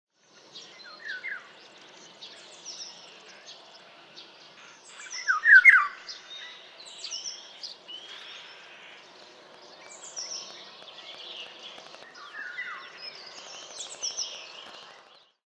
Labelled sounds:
Eurasian Golden Oriole (Oriolus oriolus)
- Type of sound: song
- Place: Arcos, Estremoz, Évora, Portugal
- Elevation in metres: 420
- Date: 2018-05-05 07:15
- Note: Song of a male in flight